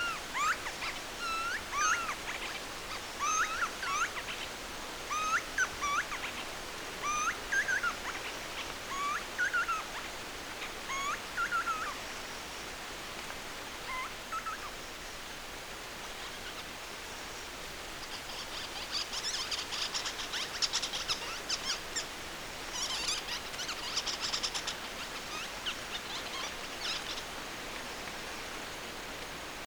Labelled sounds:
White-rumped Falcon (Polihierax insignis)
- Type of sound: call